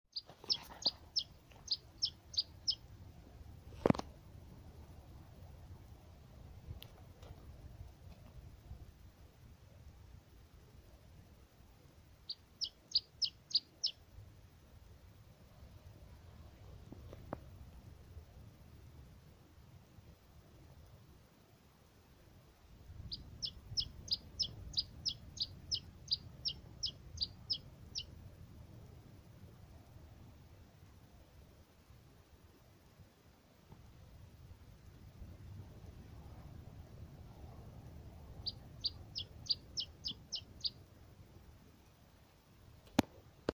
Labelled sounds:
Canary Islands Chiffchaff (Phylloscopus canariensis)
- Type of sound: song
- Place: Playa del Inglés (Valle Gran Rey), La Gomera, Canarias, Spain
- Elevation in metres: 1
- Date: 2019-10-17 16:06